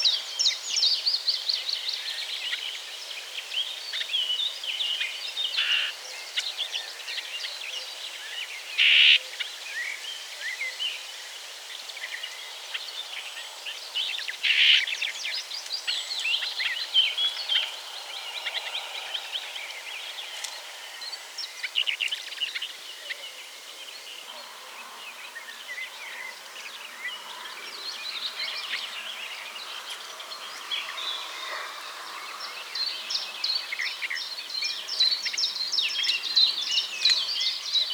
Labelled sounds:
Common Whitethroat (Curruca communis)
- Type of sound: call